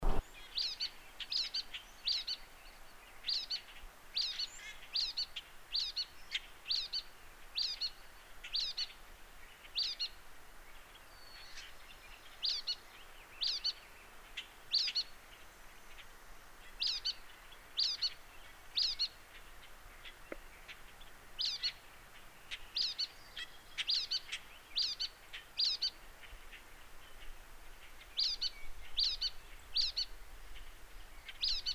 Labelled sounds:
Brown-headed Nuthatch (Sitta pusilla)
- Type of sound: song
- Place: White Oak (near Newport), Carteret County, North Carolina, United States
- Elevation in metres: 10
- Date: 2021-04-05 06:28